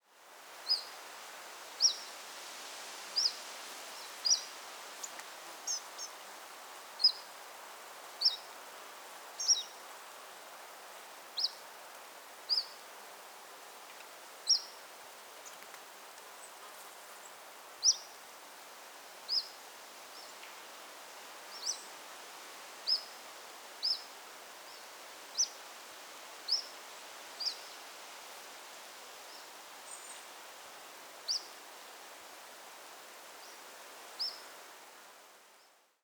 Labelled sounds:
Common Chiffchaff (Phylloscopus collybita)
- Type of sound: call
- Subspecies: collybita
- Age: juvenile
- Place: Saugues, Haute-Loire, Auvergne-Rhône-Alpes, France
- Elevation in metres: 1200
- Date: 2016-08-04 14:15